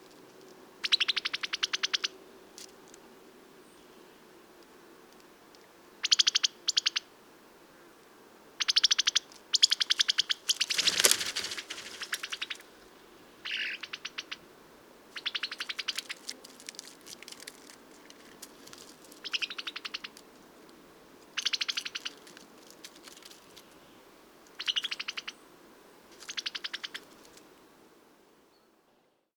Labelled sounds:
Hazel Grouse (Tetrastes bonasia)
- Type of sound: alarm call